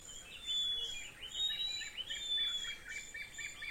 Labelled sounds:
Grey-headed Nigrita (Nigrita canicapillus)
- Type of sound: song
- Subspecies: emiliae
- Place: Bandama river, near Tiassalé, Ivory Coast
- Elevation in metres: 30
- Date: 2014-11-09 11:00